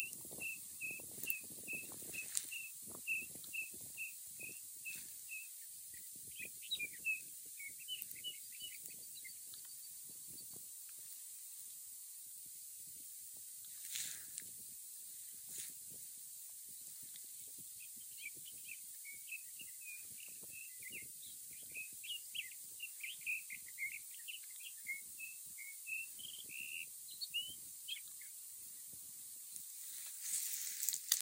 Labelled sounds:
Sage Thrasher (Oreoscoptes montanus)
- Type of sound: song
- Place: Dunderberg Mill, Mono County, California, United States
- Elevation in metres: 3300
- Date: 2022-06-18 08:30